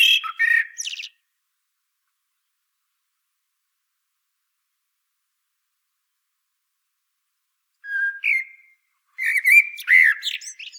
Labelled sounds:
Common Blackbird (Turdus merula)
- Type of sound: song